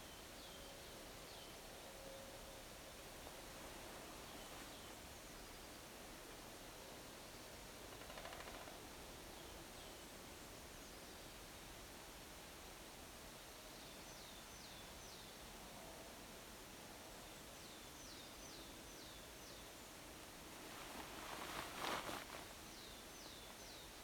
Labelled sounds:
Eurasian Three-toed Woodpecker (Picoides tridactylus)
- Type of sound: drumming